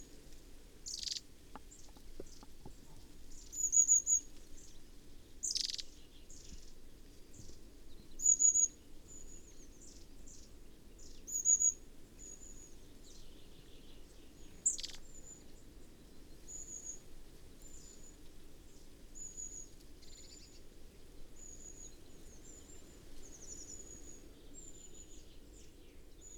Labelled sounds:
Long-tailed Tit (Aegithalos caudatus)
- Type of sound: call
- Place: Ryedale District (near Helperthorpe), North Yorkshire, England, United Kingdom
- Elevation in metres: 80
- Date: 2017-06-25 07:25
- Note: Long-tailed tit call ... not filtered ... parabolic ... background noise